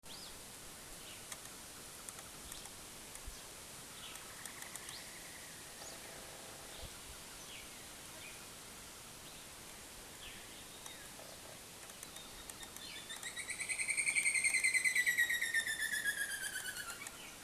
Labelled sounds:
Ivory-billed Woodcreeper (Xiphorhynchus flavigaster)
- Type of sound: song
- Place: Chinandega, Nicaragua
- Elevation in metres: 300
- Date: 2016-07-29 10:00